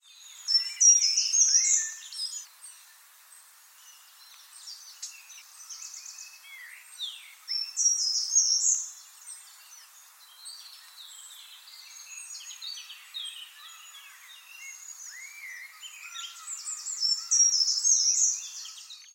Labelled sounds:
Short-toed Treecreeper (Certhia brachydactyla)
- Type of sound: song
- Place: Sete Fontes, São Victor (near Braga) Braga, Portugal
- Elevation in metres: 220
- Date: 2022-05-31 12:30